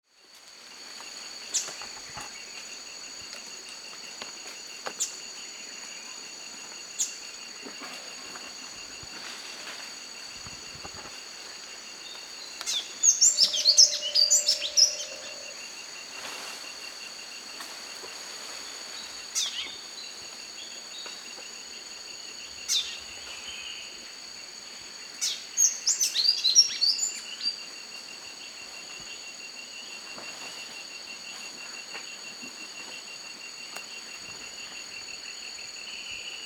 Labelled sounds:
Green-headed Sunbird (Cyanomitra verticalis)
- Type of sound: call, song
- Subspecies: viridisplendens
- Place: Main Road, Kakamega Forest, Kenya
- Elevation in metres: 1600
- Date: 2018-11-12 18:20